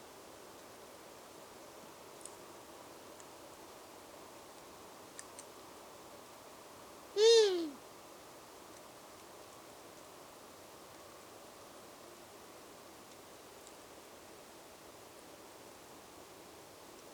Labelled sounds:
Long-eared Owl (Asio otus)
- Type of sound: call